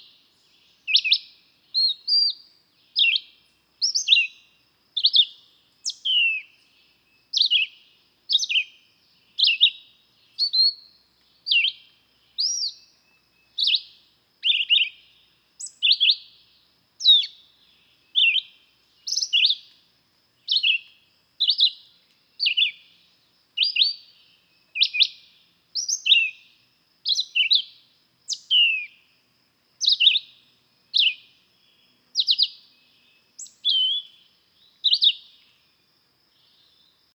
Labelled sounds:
Red-eyed Vireo (Vireo olivaceus)
- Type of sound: song